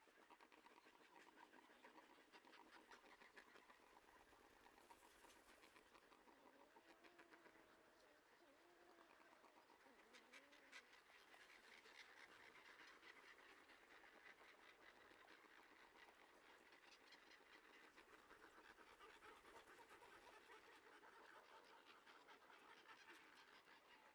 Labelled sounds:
Antarctic Petrel (Thalassoica antarctica)